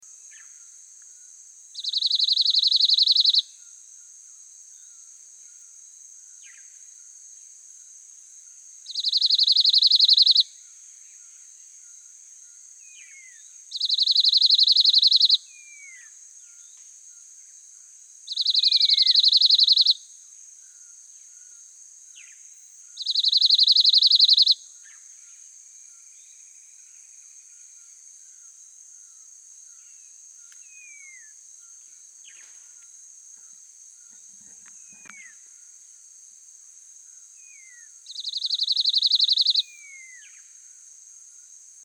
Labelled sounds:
Tooth-billed Wren (Odontorchilus cinereus)
- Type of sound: song
- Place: Cristalino Jungle Lodge, MT, Brazil
- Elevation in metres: 260
- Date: 2003-04-05 17:24
- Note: From tower - terra firme forest - 45 mins after playback